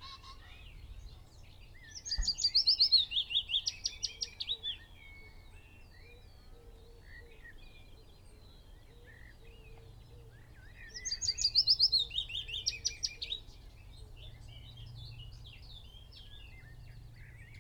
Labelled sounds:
Willow Warbler (Phylloscopus trochilus)
- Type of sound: song